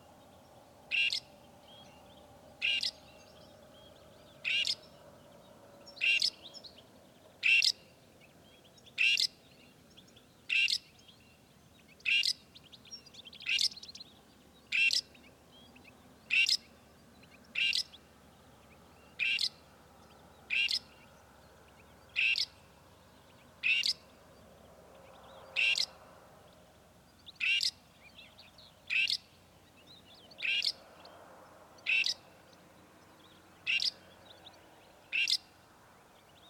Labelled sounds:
Great Grey Shrike (Lanius excubitor)
- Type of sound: song